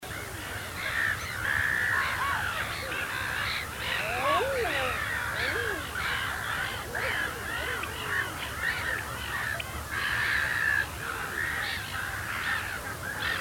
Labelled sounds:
Common Eider (Somateria mollissima)
- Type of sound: song
- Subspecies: mollissima
- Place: Hallands Väderö, Sweden
- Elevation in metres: 0
- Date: 2017-05-02 19:45